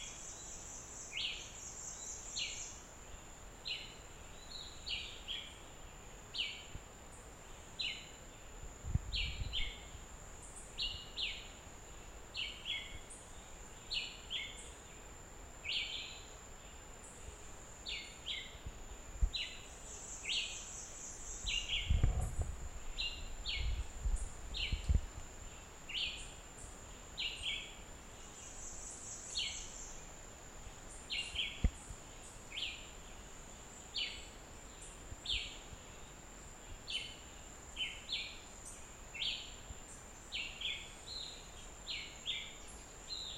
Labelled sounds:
Black-whiskered Vireo (Vireo altiloquus)
- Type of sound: song